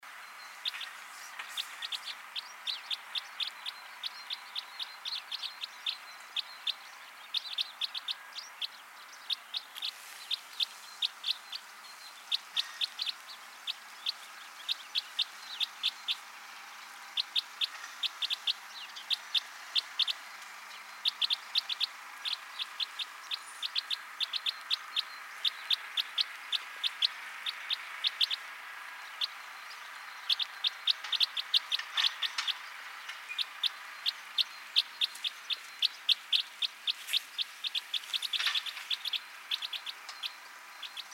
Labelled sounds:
Red Crossbill (Loxia curvirostra)
- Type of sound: call
- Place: El Barco de Ávila - Piedrahíta (Alto Tormes y Valle del Corneja) (near Hoyos del Espino), Ávila, Castilla y León, Spain
- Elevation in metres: 1400
- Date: 2022-04-05 18:17